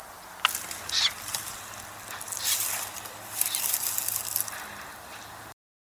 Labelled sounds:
Common Snipe (Gallinago gallinago)
- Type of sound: alarm call
- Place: Sítio de Cabanas, São Vicente, Braga, Braga, Portugal
- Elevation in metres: 150
- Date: 2020-11-21 11:31
- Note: The bird was on the ground next to a pool of water and took flight before my sudden appearance. I only managed to catch the sound of the bird moving away because I hadn't seen it